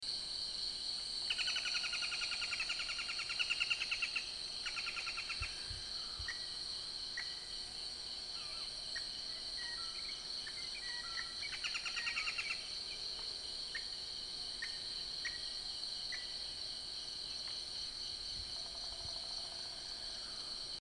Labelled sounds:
Common Flameback (Dinopium javanense)
- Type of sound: song
- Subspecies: intermedium
- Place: Sangkrous Preychheu Community Forest, Cambodia
- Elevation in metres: 60
- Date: 2010-11-14 07:20